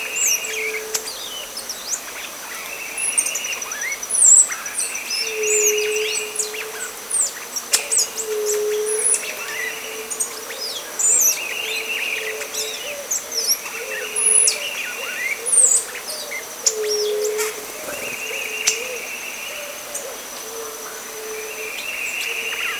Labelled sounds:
Black-goggled Tanager (Trichothraupis melanops)